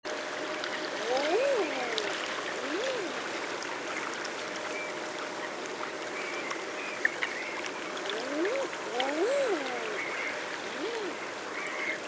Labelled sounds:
Common Eider (Somateria mollissima)
- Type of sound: call, display call
- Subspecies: mollissima
- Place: Huizerpier, Huizen, Netherlands
- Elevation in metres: 0
- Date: 2009-02-08 08:30